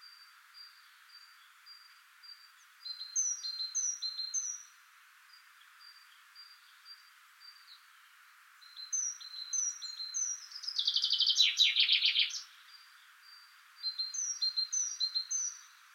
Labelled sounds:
Common Chaffinch (Fringilla coelebs)
- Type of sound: song